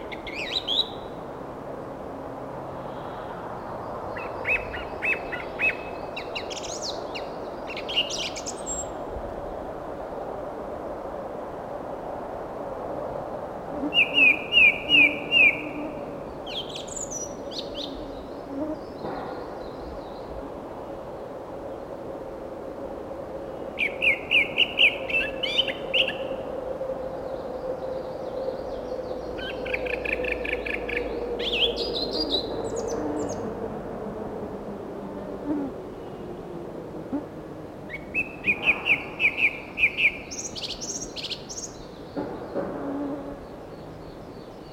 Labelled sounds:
Song Thrush (Turdus philomelos)
- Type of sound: song